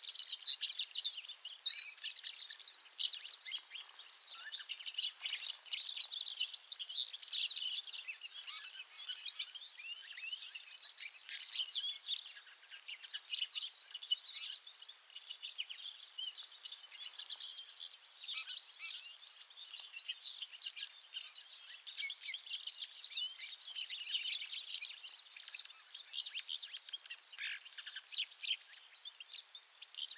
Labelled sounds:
Lawrence's Goldfinch (Spinus lawrencei)